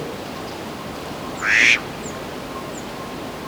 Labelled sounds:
Yellow-billed Duck (Anas undulata)
- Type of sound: flight call
- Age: adult
- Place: Highridge (near Nairobi), Westlands, Nairobi County, Kenya
- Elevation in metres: 1700
- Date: 2023-06-08 07:00